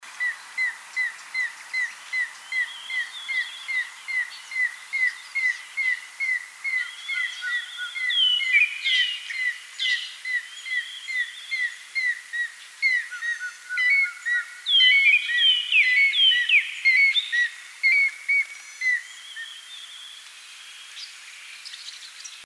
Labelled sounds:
African Grey Hornbill (Lophoceros nasutus)
- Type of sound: call
- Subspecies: nasutus
- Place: Baringo Cliffs, Lake Baringo, Kenya
- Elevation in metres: 1000
- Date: 2018-11-20 07:11